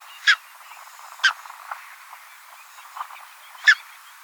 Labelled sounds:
Parasitic Jaeger (Stercorarius parasiticus)
- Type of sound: alarm call
- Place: Slettnes, Norway
- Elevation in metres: 20
- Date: 2011-07-28 10:00